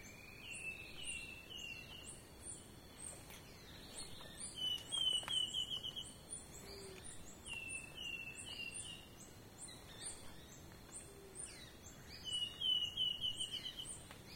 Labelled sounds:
Recurve-billed Bushbird (Clytoctantes alixii)
- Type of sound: song